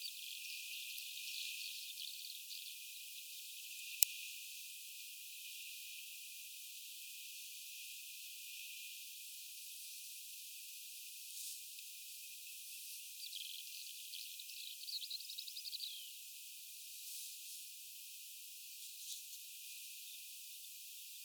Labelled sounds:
Greater Short-toed Lark (Calandrella brachydactyla)
- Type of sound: song